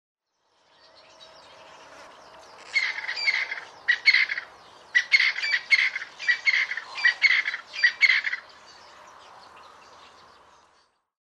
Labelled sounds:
Crested Francolin (Ortygornis sephaena)
- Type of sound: call
- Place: Polokwane Game Reserve, Polokwane, Limpopo, South Africa
- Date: 2013-02-04 09:00